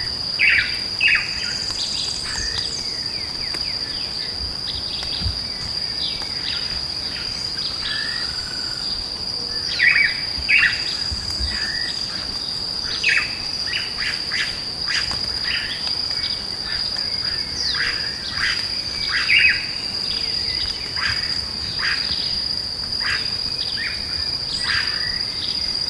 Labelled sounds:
Blue Manakin (Chiroxiphia caudata)
- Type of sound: song